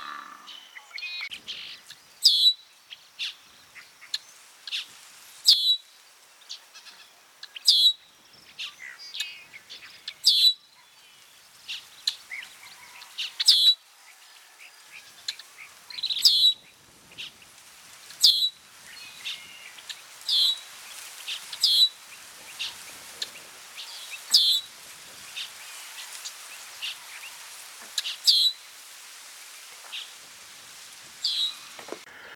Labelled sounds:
Red-winged Blackbird (Agelaius phoeniceus)
- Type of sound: call